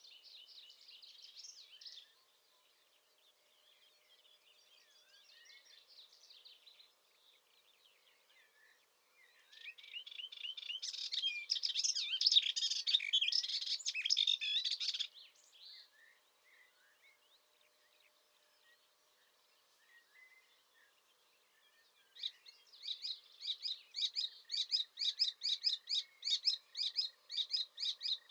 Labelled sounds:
Melodious Warbler (Hippolais polyglotta)
- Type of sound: song